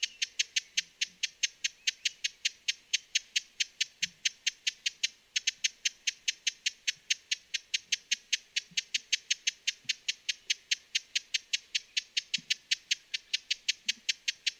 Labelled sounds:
Broad-billed Hummingbird (Cynanthus latirostris)
- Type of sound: call